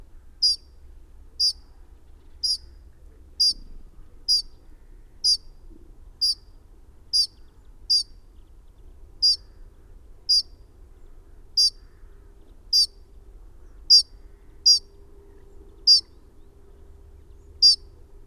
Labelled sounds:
Dunnock (Prunella modularis)
- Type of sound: call
- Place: Ryedale District (near West Lutton), North Yorkshire, England, United Kingdom
- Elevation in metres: 90
- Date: 2013-12-03 07:57
- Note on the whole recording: Dunnock calls ... not filtered ... parabolic ... traffic noise